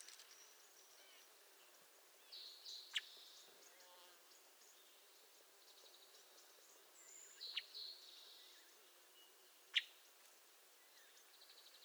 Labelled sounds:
Hepatic Tanager (Piranga hepatica)
- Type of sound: call